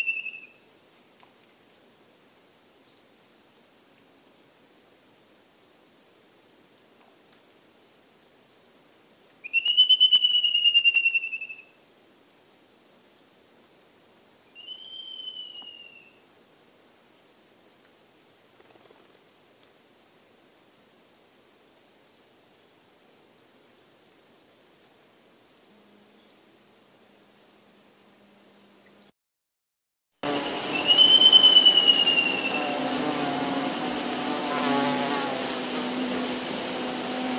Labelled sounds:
Slaty-crowned Antpitta (Grallaricula nana)